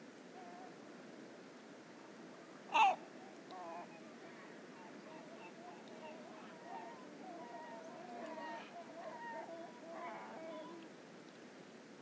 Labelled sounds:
Great Black-backed Gull (Larus marinus)
- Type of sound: flight call
- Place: Ballyvoge, Cork, County Cork, Ireland
- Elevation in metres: 20
- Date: 2022-08-20 02:00